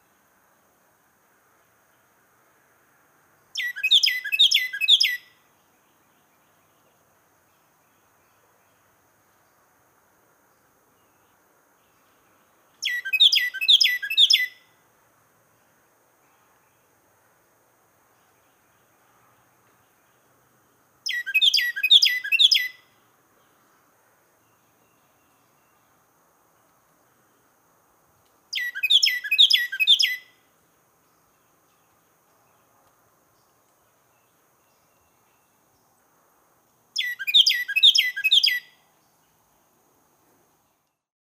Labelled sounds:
Carolina Wren (Thryothorus ludovicianus)
- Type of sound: song